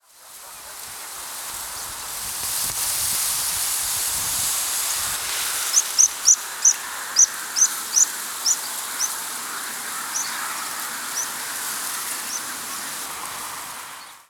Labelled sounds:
Water Pipit (Anthus spinoletta)
- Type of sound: flight call
- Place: West Rise Marsh, Eastbourne, East Sussex, England, United Kingdom
- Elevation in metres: 0
- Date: 2022-03-06 08:00
- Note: Flight calls from wintering bird on a rather windy day- recording modified (fade in/out, h-pass filter to 6db)